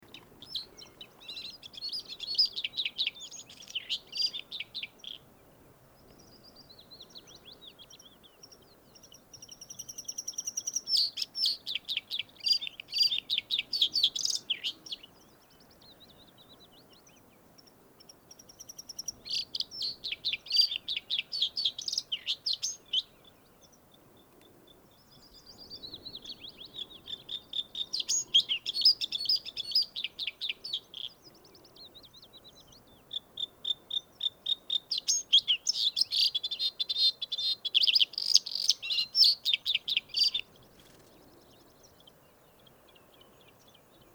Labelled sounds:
Bluethroat (Luscinia svecica)
- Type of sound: song
- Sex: male
- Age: adult
- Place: Folldal kommune, Innlandet, Norway
- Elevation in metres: 1000
- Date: 2021-06-01 11:40